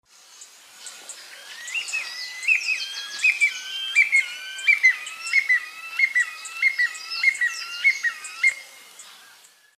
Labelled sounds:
Strong-billed Woodcreeper (Xiphocolaptes promeropirhynchus)
- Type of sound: song
- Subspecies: promeropirhynchus
- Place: Pichincha: 1-4 km SSW of Tandayapa, Ecuador
- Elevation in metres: 2300